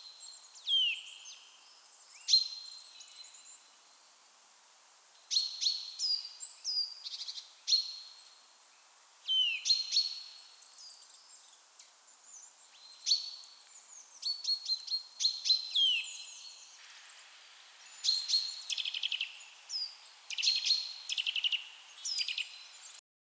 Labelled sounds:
Eurasian Nuthatch (Sitta europaea)